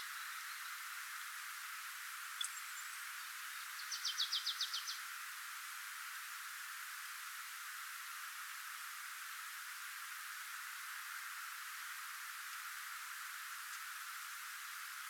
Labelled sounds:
Marsh Tit (Poecile palustris)
- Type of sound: song